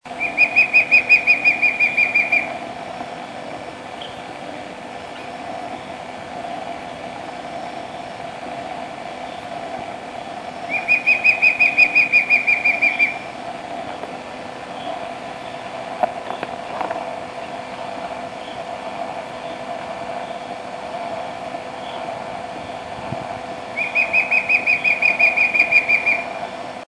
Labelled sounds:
East Amazonian Fire-eye (Pyriglena leuconota)
- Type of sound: song
- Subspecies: pernambucensis
- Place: Brazil Estação Ecológica de Murici, Alagoas, Brazil
- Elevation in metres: 550
- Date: 2003-08-16 07:00